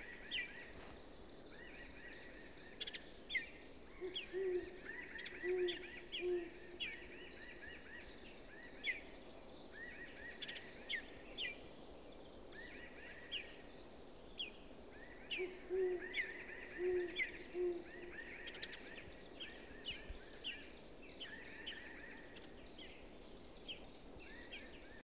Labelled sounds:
Western Bluebird (Sialia mexicana)